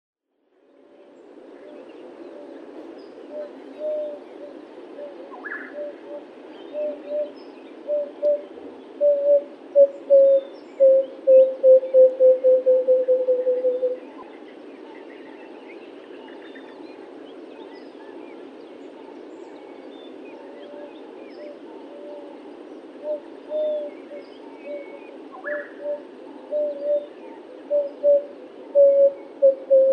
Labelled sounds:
Emerald-spotted Wood Dove (Turtur chalcospilos)